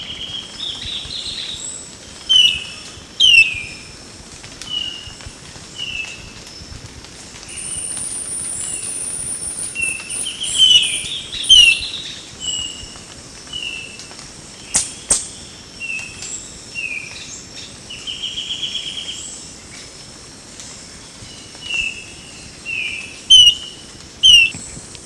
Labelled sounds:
Chestnut-backed Antbird (Poliocrania exsul)
- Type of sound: song
- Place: Carara NP, Puntarenas 0 -, Costa Rica
- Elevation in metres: 100
- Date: 1991-12-23 10:30